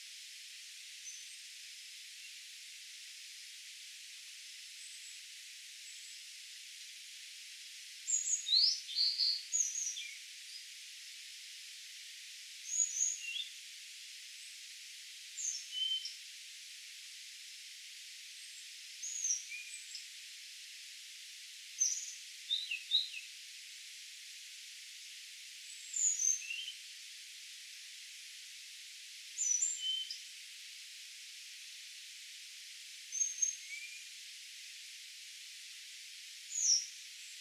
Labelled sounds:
Sunda Blue Flycatcher (Cyornis caerulatus)